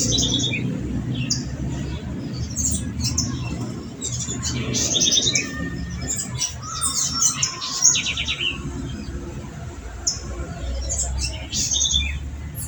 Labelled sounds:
House Wren (Troglodytes aedon)